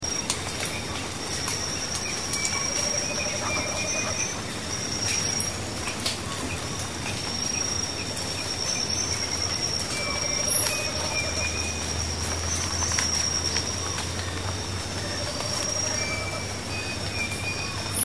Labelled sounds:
Tropical Screech Owl (Megascops choliba)
- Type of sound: song
- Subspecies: cruciger
- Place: Paragominas, PA, Brazil, Bacia 147
- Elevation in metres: 147
- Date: 2010-08-06 05:53